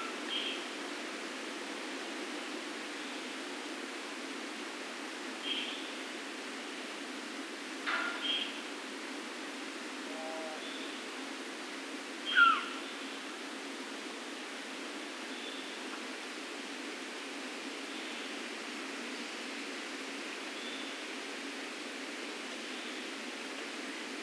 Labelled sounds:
Australian Owlet-nightjar (Aegotheles cristatus)
- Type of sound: call